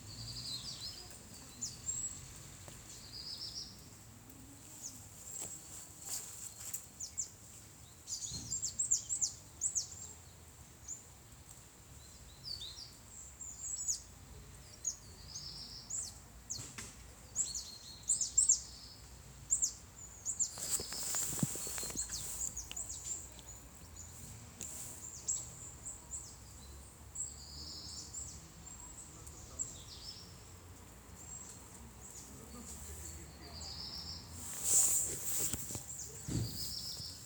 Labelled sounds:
Marsh Tit (Poecile palustris)
- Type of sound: call, subsong
- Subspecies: palustris
- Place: Gmina Kęty (near Kęty), Powiat oświęcimski, Małopolskie, Poland
- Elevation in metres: 280
- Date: 2023-10-10 14:20
- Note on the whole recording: Single bird in urban habitat